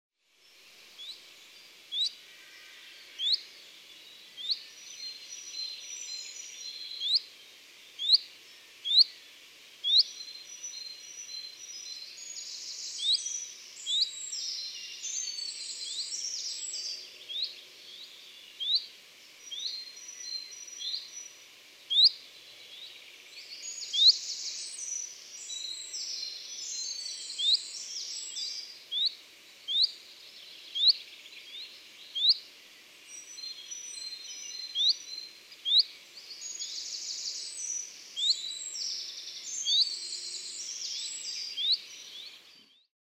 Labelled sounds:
Common Chiffchaff (Phylloscopus collybita)
- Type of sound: call
- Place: Sint Jansteen, Hulst, Zeeland, Netherlands
- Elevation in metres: 10
- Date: 2019-05-15 07:00